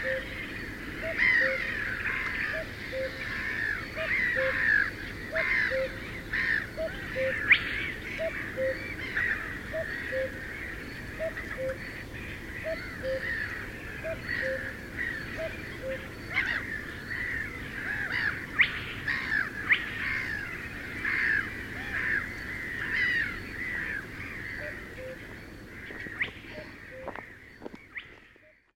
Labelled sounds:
Spotted Crake (Porzana porzana)
- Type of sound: song